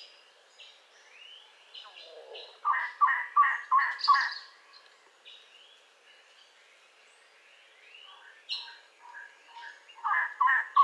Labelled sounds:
Elegant Trogon (Trogon elegans)
- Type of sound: song